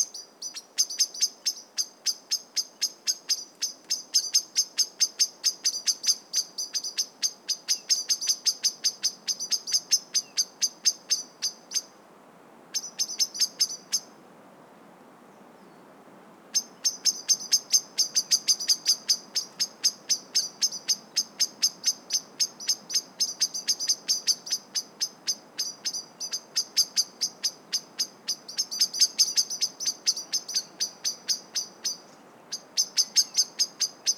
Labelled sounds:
Common Blackbird (Turdus merula)